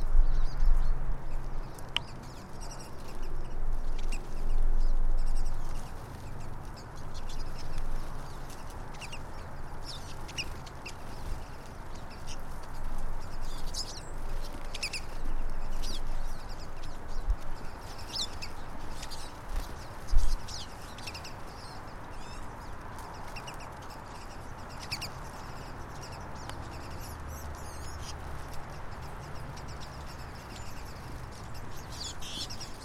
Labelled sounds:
Pine Siskin (Spinus pinus)